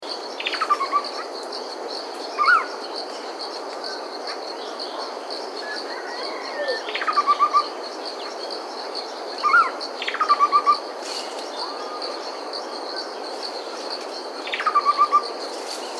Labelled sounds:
Slender-billed Scimitar Babbler (Pomatorhinus superciliaris)
- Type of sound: song
- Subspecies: superciliaris
- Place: Mishmi, nr Chidu (km10-12), Arunachal Pradesh, India
- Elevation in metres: 650
- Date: 2013-04-07 07:36